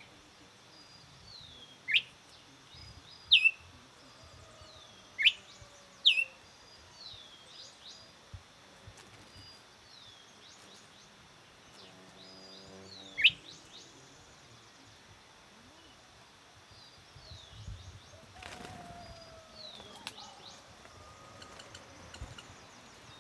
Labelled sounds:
Black-striped Sparrow (Arremonops conirostris)
- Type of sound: song